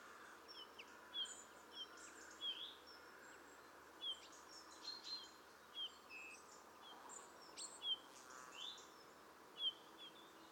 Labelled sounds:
Eurasian Bullfinch (Pyrrhula pyrrhula)
- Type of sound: call, flight call
- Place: Carneville, Manche, Normandie, France
- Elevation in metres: 80
- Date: 2020-11-04 09:30